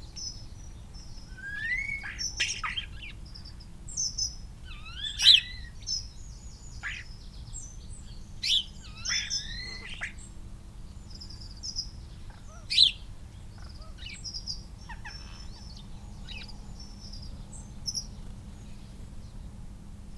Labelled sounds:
Common Starling (Sturnus vulgaris)